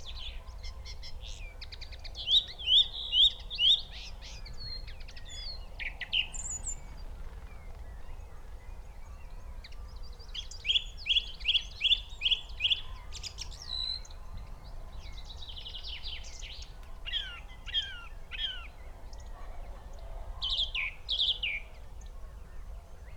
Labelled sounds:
Song Thrush (Turdus philomelos)
- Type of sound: song